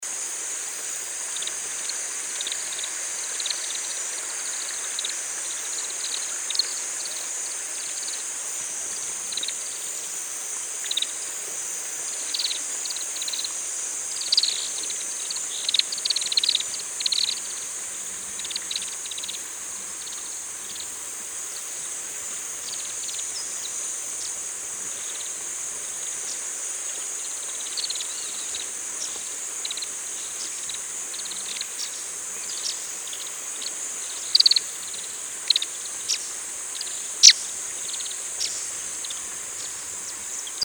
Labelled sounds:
White-banded Swallow (Atticora fasciata)
- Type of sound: song, song in flight
- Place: Cristalino Jungle Lodge, MT, Brazil
- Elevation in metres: 260
- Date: 2003-04-04 17:03